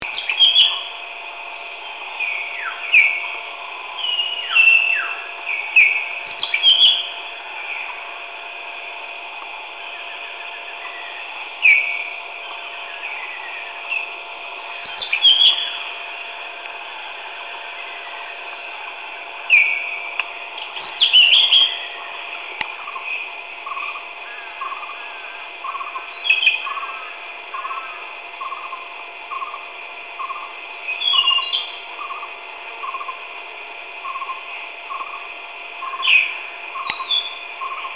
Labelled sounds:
Blue-throated Blue Flycatcher (Cyornis rubeculoides)
- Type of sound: call, song
- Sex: male
- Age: adult
- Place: Putao Township (near Puta-O), Putao, Kachin, Myanmar
- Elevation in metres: 440
- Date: 2011-03-13 09:00